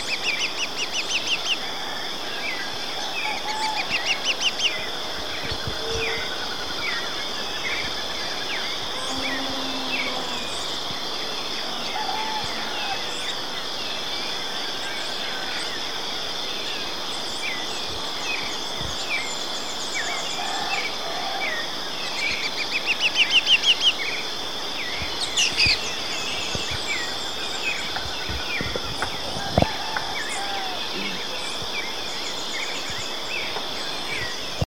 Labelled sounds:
Yellow-cheeked Becard (Pachyramphus xanthogenys)
- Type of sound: song?